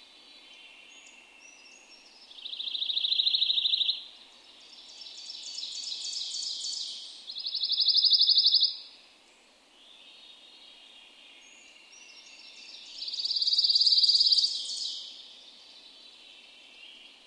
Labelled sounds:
Pine Warbler (Setophaga pinus)
- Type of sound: song